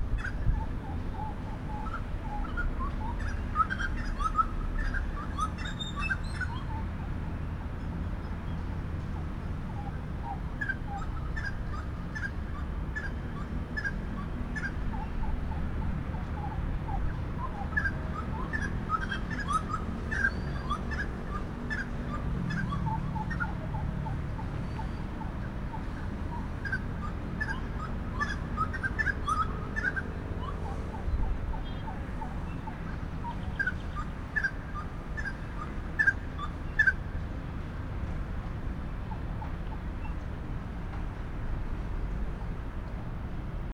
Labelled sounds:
Grey-cowled Wood Rail (Aramides cajaneus)
- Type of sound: song